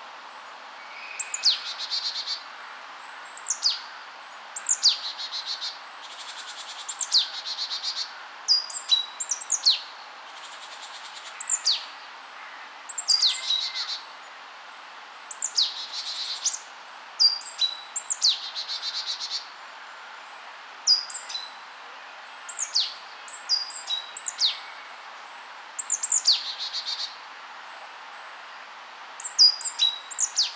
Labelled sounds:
Great Tit (Parus major)
- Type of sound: call